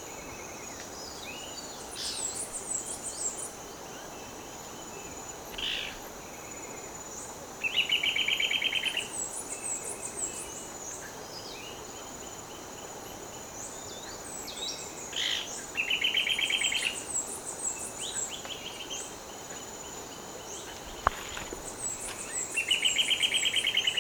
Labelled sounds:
Dusky Antbird (Cercomacroides tyrannina)
- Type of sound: song